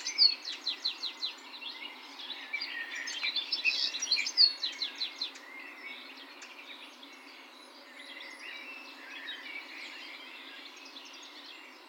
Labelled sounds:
European Goldfinch (Carduelis carduelis)